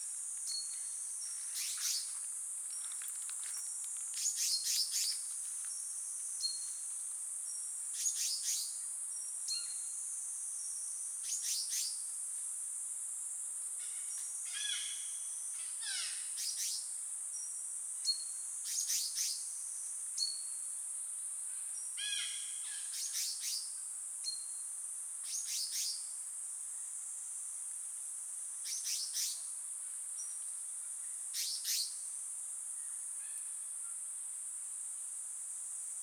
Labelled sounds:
Forest Wagtail (Dendronanthus indicus)
- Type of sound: call
- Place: Kala Pathar, Andaman and Nicobar Islands, India
- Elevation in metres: 80
- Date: 2022-12-16 13:00